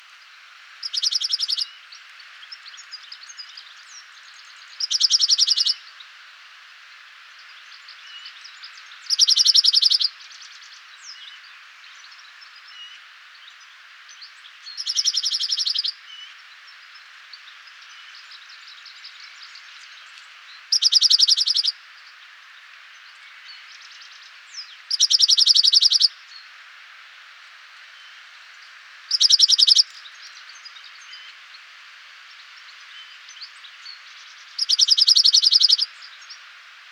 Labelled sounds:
Cirl Bunting (Emberiza cirlus)
- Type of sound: song
- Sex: male
- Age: adult
- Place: Camping Le Paradis (near Le Croisic), Loire-Atlantique, Pays de la Loire, France
- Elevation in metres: 10
- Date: 2022-04-14 18:30